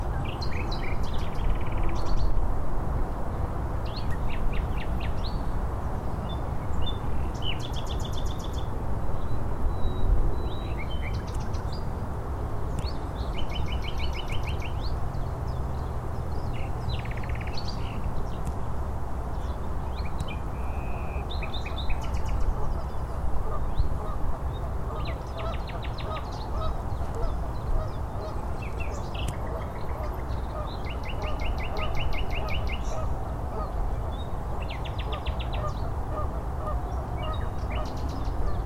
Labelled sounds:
Common Nightingale (Luscinia megarhynchos)
- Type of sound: song
- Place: Beveren, East Flanders, Flanders, Belgium
- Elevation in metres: 0
- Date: 2015-04-14 17:00